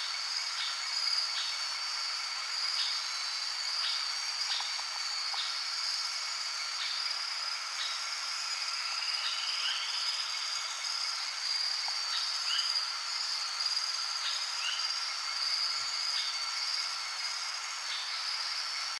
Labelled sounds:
Pernambuco Foliage-gleaner (Automolus lammi)